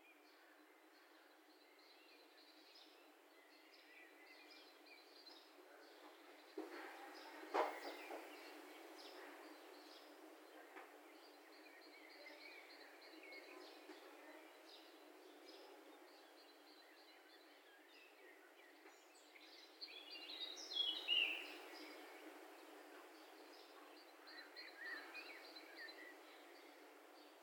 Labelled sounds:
House Sparrow (Passer domesticus)